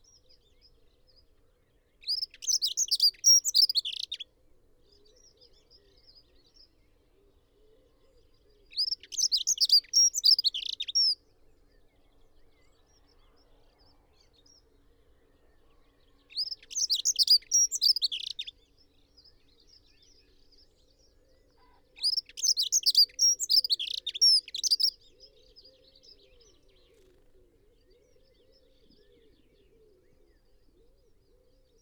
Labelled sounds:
Dunnock (Prunella modularis)
- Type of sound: song